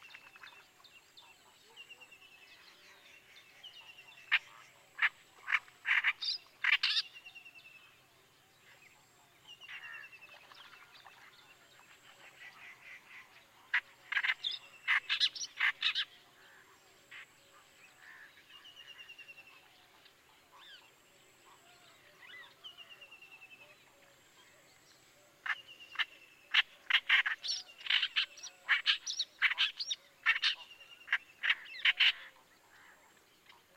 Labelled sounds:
Clamorous Reed Warbler (Acrocephalus stentoreus)
- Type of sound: song